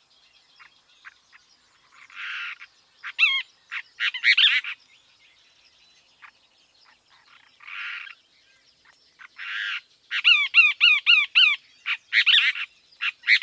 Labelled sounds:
Cassin's Kingbird (Tyrannus vociferans)
- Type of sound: dawn song